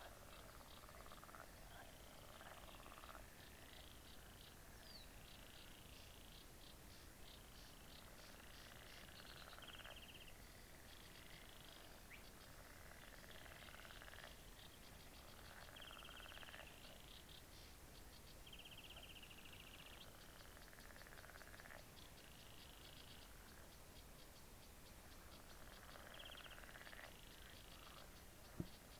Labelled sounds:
Baillon's Crake (Zapornia pusilla)
- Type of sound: song